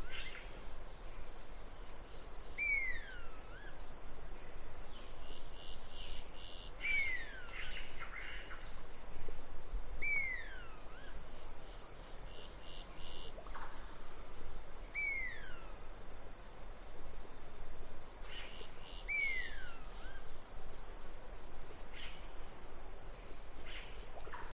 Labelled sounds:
Dusky-tailed Flatbill (Ramphotrigon fuscicauda)
- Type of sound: call